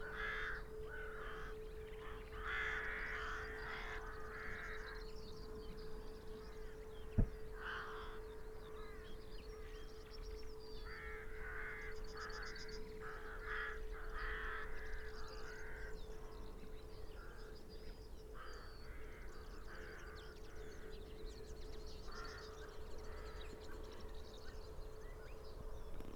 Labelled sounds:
Rook (Corvus frugilegus)
- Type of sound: call, flight call
- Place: Ryedale District (near Helperthorpe), North Yorkshire, England, United Kingdom
- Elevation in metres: 90
- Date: 2017-03-06 06:57